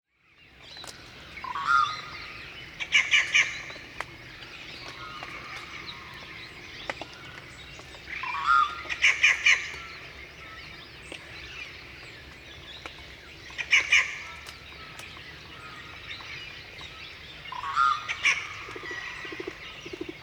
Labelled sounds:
Rufous Treepie (Dendrocitta vagabunda)
- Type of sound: call, song
- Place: Bardiya National Park, Bardiya, Lumbini Province, Nepal
- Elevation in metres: 170
- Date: 2023-02-26 07:00